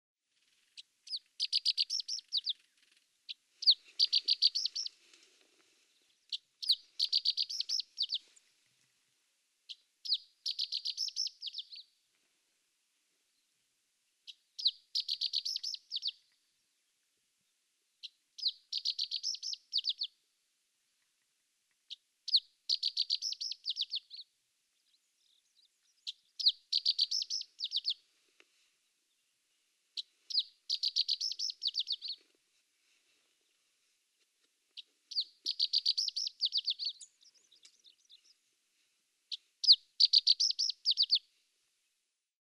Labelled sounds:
Tibetan Bunting (Emberiza koslowi)
- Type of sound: song
- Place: Kanda Shan pass, Nangqian, Qinghai, China
- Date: 2019-07-13 06:30